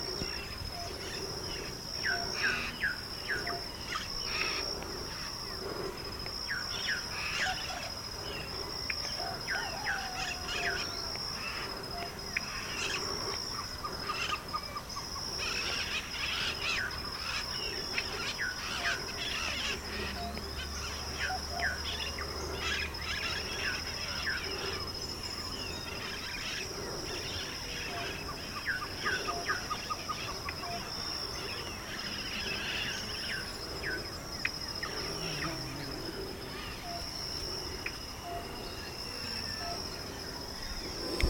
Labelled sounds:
Solitary Cacique (Cacicus solitarius)
- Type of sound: song
- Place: Feijó, Acre - Gleba Afluente, Brazil
- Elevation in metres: 220
- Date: 2017-08-17 05:50